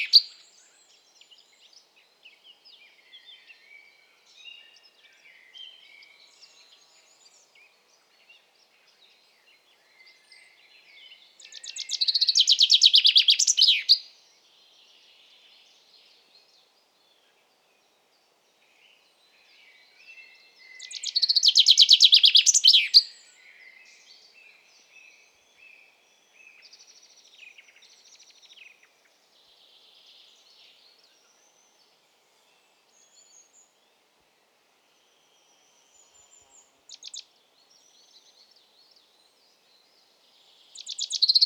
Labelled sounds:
Common Chaffinch (Fringilla coelebs)
- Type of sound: song